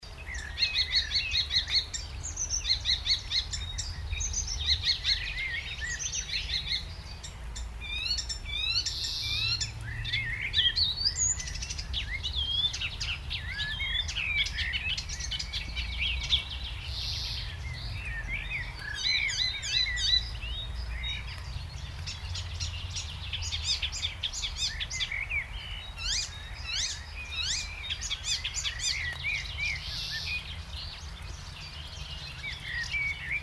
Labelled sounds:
Icterine Warbler (Hippolais icterina)
- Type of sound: song
- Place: Konstanz (near Bodman-Ludwigshafen), Freiburg, Baden-Wurttemberg, Germany
- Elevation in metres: 400
- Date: 2016-05-14 17:00